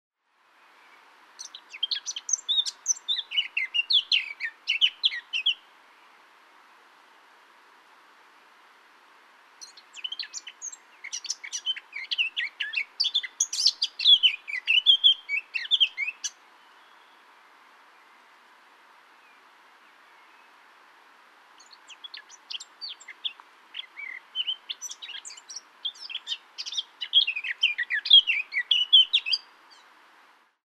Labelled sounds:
Eurasian Blackcap (Sylvia atricapilla)
- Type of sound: song
- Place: Madeira, Madeira, Portugal
- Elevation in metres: 240
- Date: 2017-06-02 16:00